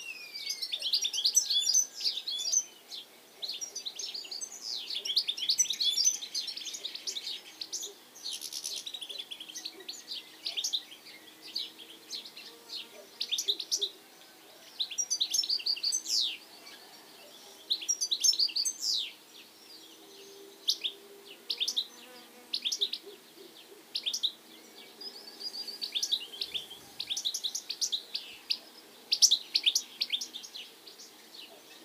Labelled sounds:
European Goldfinch (Carduelis carduelis)
- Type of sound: song